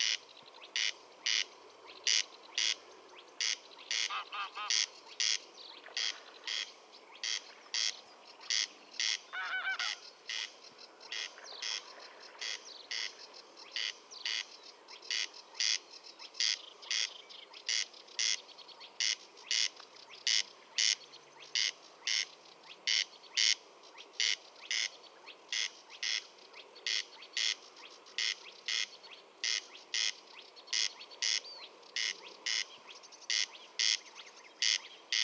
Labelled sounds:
Corn Crake (Crex crex)
- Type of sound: song